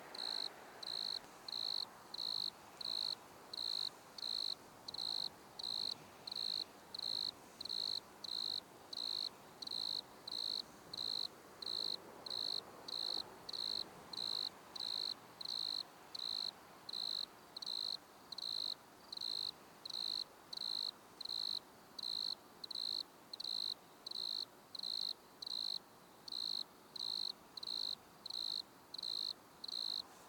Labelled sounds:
Eumodicogryllus bordigalensis
- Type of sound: calling song
- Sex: male
- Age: adult
- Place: Arrondissement de Quimper (near Quimper), Finistère, Bretagne, France
- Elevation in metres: 40
- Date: 2023-05-31 23:47